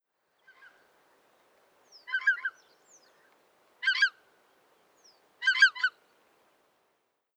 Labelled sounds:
Greater White-fronted Goose (Anser albifrons)
- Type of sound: flight call
- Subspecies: albifrons
- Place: Aardlapalu, Kastre Rural Municipality, Tartu maakond, Estonia
- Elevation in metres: 30
- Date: 2021-04-27 07:00